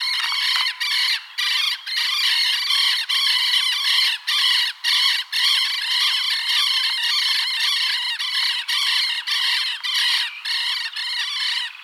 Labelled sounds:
Southern Lapwing (Vanellus chilensis)
- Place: Lampa (near Batuco), Chacabuco, Región Metropolitana, Chile
- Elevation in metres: 480
- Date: 2023-02-23 07:30